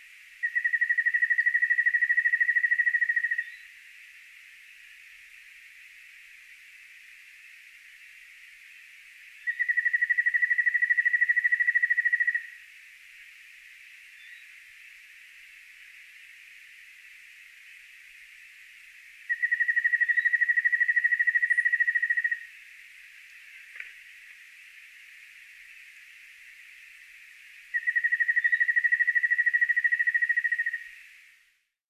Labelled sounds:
Chestnut Antpitta (Grallaria blakei)